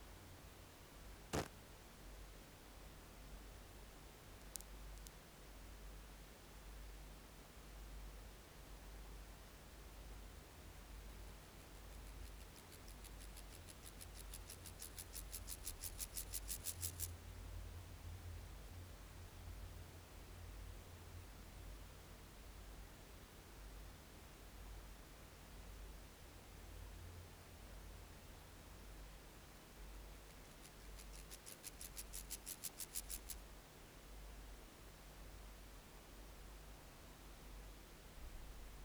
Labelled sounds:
Reissinger's Grasshopper (Chorthippus reissingeri)
- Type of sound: calling song
- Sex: male
- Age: adult
- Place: (Extremadura - Cáceres); Collado del Pozo de la Nieve, 2016-06-26 loc 3, Spain
- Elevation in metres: 1318
- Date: 2016-07-28 17:28
- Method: studio recording